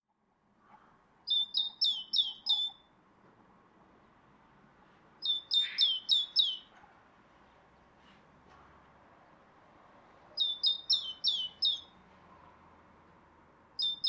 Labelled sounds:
Great Tit (Parus major)
- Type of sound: song
- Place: Gurranabraher, Cork City, County Cork, Ireland
- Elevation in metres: 70
- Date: 2021-01-09 14:40
- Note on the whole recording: Two different song variants given by the same Great Tit in a suburban garden. Presumably a male, but not seen clearly enough to establish this on plumage. Some noise reduction applied, otherwise as recorded